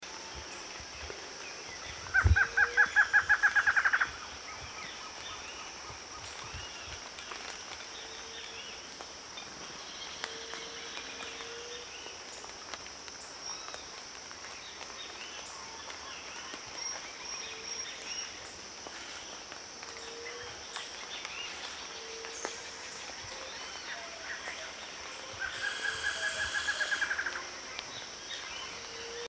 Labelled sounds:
Sooretama Slaty Antshrike (Thamnophilus ambiguus)
- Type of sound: song
- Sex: male
- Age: adult
- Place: Fazenda Cupido e Refúgio, Linhares, Linhares, Espírito Santo, Brazil
- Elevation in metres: 20
- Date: 2020-11-29 07:00